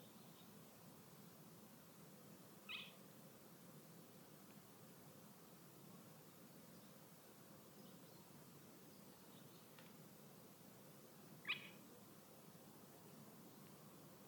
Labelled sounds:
Spotted Crake (Porzana porzana)
- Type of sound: nocturnal flight call
- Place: Arrondissement de Chinon (near Savigné-sur-Lathan), Indre-et-Loire, Centre-Val de Loire, France
- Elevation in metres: 90
- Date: 2024-03-19 04:00